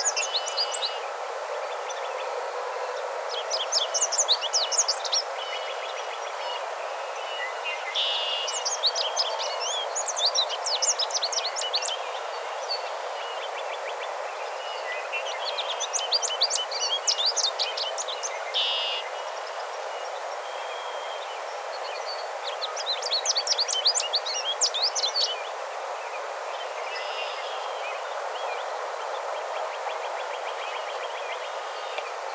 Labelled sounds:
American Goldfinch (Spinus tristis)
- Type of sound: song